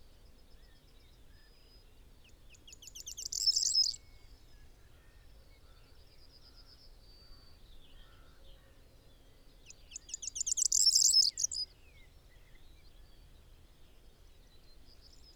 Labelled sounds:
Corn Bunting (Emberiza calandra)
- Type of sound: song
- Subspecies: calandra
- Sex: male
- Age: adult
- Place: Ryedale District (near West Lutton), North Yorkshire, England, United Kingdom
- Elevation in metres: 100
- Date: 2022-06-01 07:47